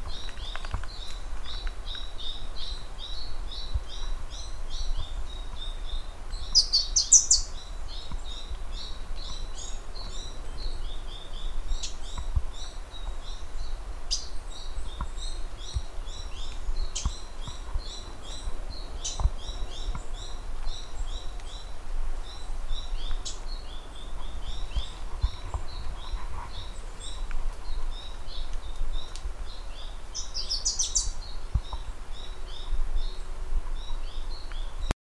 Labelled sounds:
Wilson's Warbler (Cardellina pusilla)